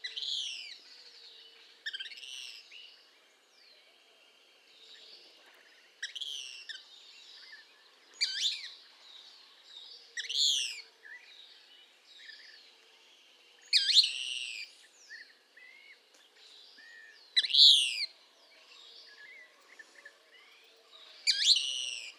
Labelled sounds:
Thick-billed Kingbird (Tyrannus crassirostris)